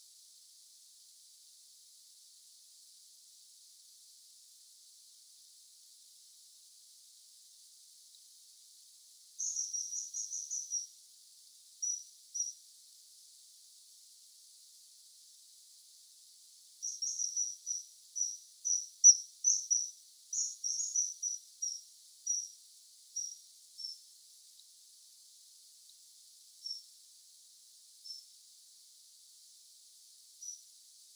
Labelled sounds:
Common Kingfisher (Alcedo atthis)
- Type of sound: flight call